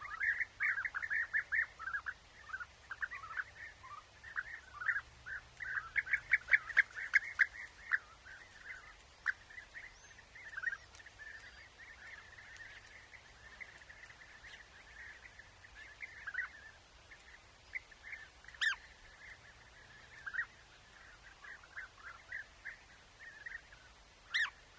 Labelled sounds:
European Bee-eater (Merops apiaster)